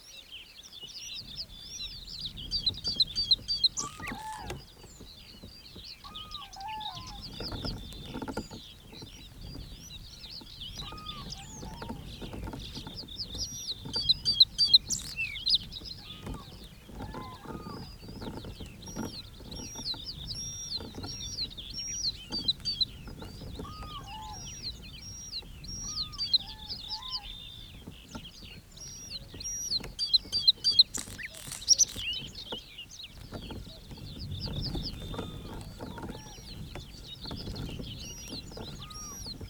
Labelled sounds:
Bluethroat (Luscinia svecica)
- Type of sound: song